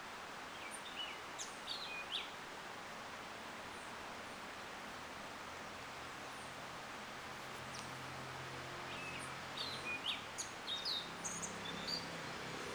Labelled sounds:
Andean Slaty Thrush (Turdus nigriceps)
- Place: El Mollar, Tafí del Valle Department, Tucumán Province, Argentina
- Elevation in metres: 1500
- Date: 2022-12-21 08:00